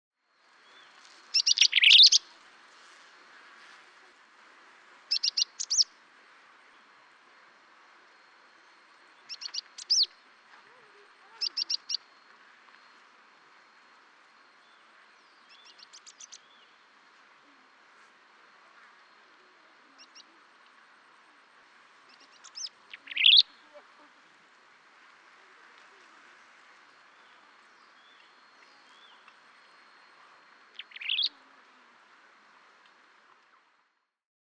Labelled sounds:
Levaillant's Cisticola (Cisticola tinniens)